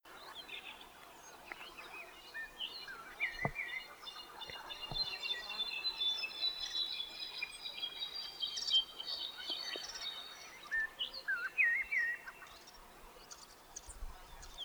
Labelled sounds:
Brown-backed Solitaire (Myadestes occidentalis)
- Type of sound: song
- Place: El Astillero, Reserva Comunal, San Bartolomé Milpas Altas, Sacatepequez, Guatemala
- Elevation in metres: 2300
- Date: 2013-04-19 08:00